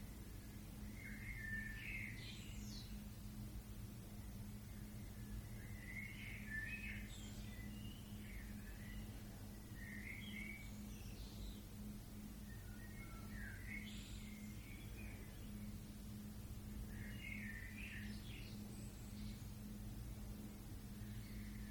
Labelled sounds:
Common Blackbird (Turdus merula)
- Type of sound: song